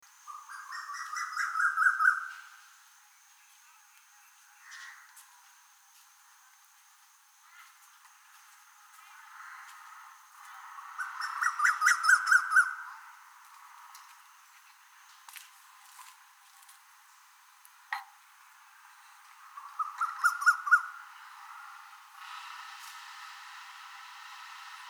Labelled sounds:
Asian Koel (Eudynamys scolopaceus)
- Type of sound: call, song
- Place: Aldona, North Goa, Goa, India
- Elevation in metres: 4
- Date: 2014-01-22 18:24